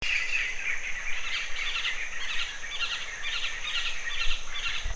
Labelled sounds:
Yellow-tufted Woodpecker (Melanerpes cruentatus)
- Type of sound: call
- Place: Ramal Seringal Cachoeira, Xapuri, Acre, Brazil
- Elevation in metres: 260
- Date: 2013-06-22 07:00